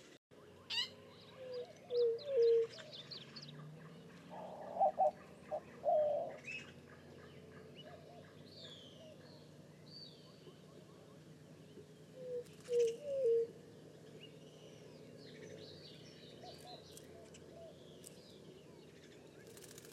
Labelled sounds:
White-tipped Dove (Leptotila verreauxi)